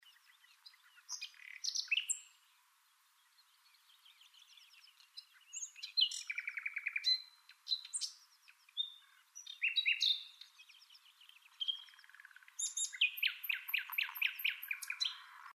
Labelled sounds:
Common Nightingale (Luscinia megarhynchos)
- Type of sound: song
- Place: Candeleda, Spain
- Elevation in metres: 352
- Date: 2012-04-25 06:00